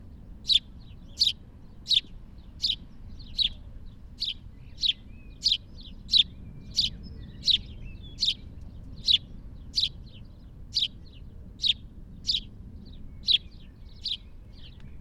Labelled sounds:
House Sparrow (Passer domesticus)
- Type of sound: call
- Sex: male
- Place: Bidart, Pyrénées-Atlantiques, Nouvelle-Aquitaine, France
- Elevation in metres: 20
- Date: 2017-04-11 16:30
- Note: TascamDR05 - Parabole Wildtronics. 64 BIDART, Illbarritz. Le 11 avril 2017, 16h38